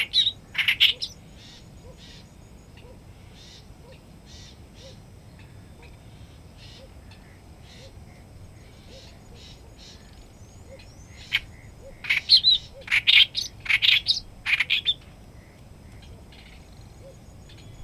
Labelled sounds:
Clamorous Reed Warbler (Acrocephalus stentoreus)
- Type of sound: call